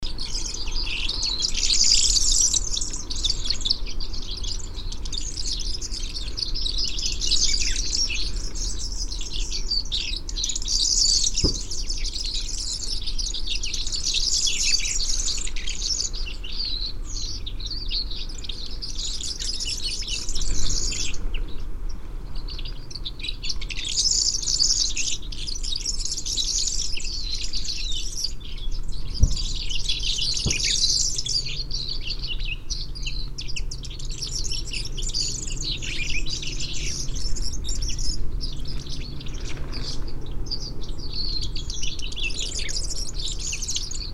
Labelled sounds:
Corn Bunting (Emberiza calandra)
- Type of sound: call, flight call
- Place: Ryedale District (near West Lutton), North Yorkshire, England, United Kingdom
- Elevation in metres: 90
- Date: 2010-02-21 08:30